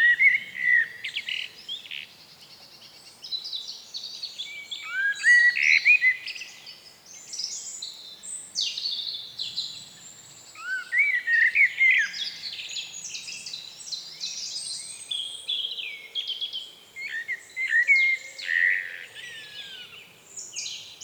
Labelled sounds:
Common Blackbird (Turdus merula)
- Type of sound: song